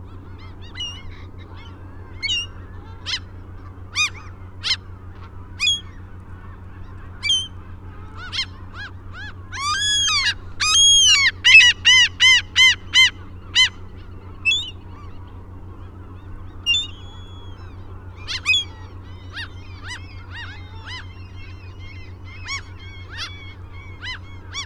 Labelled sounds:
Common Gull (Larus canus)